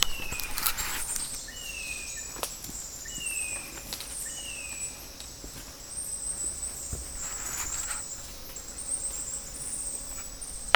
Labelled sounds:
Philippine Eagle (Pithecophaga jefferyi)
- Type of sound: call
- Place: Cinchona Research Station, Lantapan, Bukidnon, Northern Mindanao, Philippines
- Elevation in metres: 1200
- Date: 2018-05-23 08:30